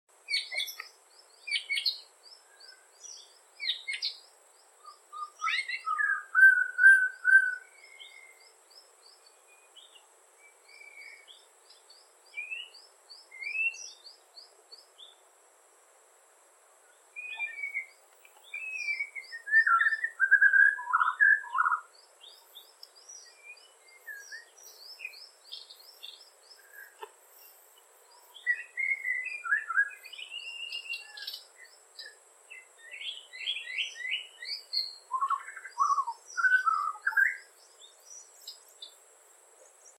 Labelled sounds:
White-crowned Shama (Copsychus stricklandii)
- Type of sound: song
- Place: Danum Valley Field Centre, Danum Valley, Sabah, Borneo, Malaysia
- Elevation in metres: 160
- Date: 2019-07-26 14:30